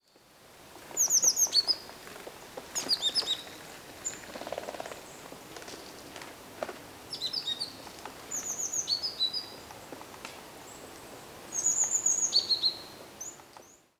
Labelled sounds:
Great Tit (Parus major)
- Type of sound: call
- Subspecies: karelini
- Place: Naharkhoran trail, Gorgan, Golestan Province, Iran
- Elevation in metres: 950
- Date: 2019-11-22 13:20
- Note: Same bird as XC512846. High-pass filtered (250Hz, 6dB)